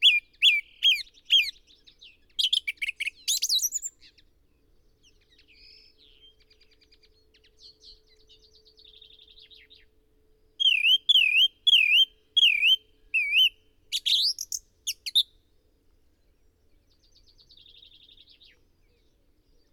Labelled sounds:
Song Thrush (Turdus philomelos)
- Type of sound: song